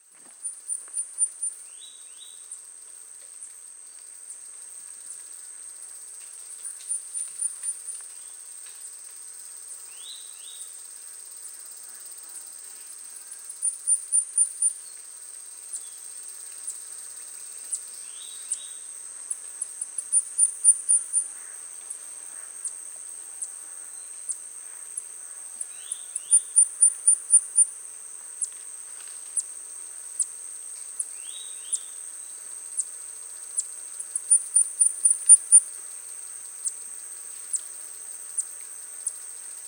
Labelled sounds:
Dotted Tanager (Ixothraupis varia)
- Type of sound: song
- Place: Humaitá, Amazonas, Brazil
- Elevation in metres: 60
- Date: 2023-09-28 09:00